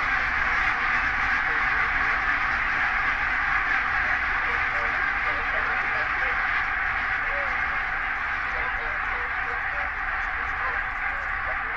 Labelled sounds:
Barnacle Goose (Branta leucopsis)